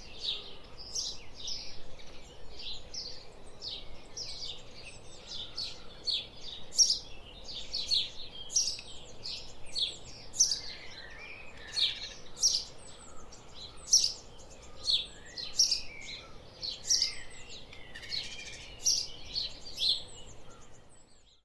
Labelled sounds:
House Sparrow (Passer domesticus)
- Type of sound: song